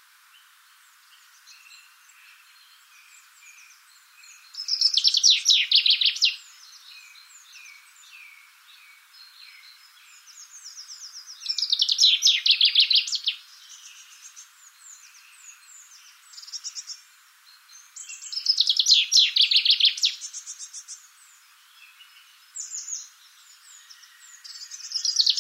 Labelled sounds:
Common Chaffinch (Fringilla coelebs)
- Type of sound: song